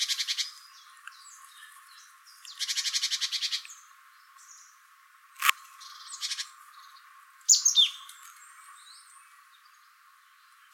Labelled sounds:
Marsh Tit (Poecile palustris)
- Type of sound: call